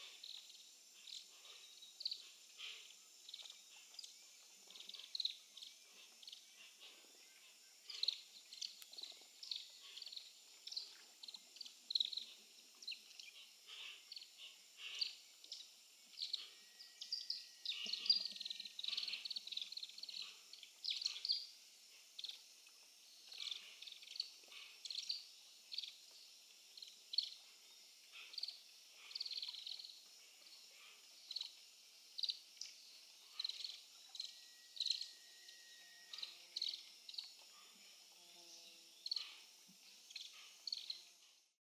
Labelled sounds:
White-banded Swallow (Atticora fasciata)